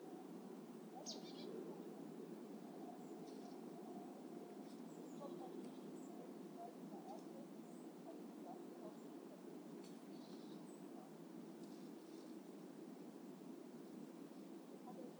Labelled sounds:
Marsh Tit (Poecile palustris)
- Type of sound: call, flight call
- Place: Bobingen / Schwettinger -in Bayern, Germany
- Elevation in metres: 516
- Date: 2018-11-20